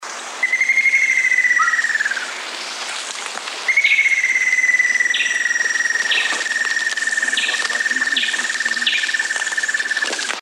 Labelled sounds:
Mountain Kingfisher (Syma megarhyncha)
- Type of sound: song
- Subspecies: megarhyncha
- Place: 'Ambua Lodge', Southern Highlands, Papua New Guinea
- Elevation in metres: 2100
- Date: 1990-07-18 07:00